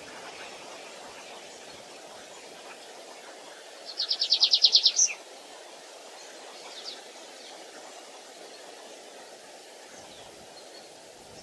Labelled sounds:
Tree Pipit (Anthus trivialis)
- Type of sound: song